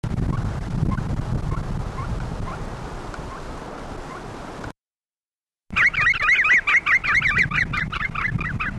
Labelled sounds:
Rufous-bellied Seedsnipe (Attagis gayi)
- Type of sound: alarm call, call
- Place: Sierra Santa Victoria, Argentina
- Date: 1997-09-26
- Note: A pair. At 4500 m. Score for second series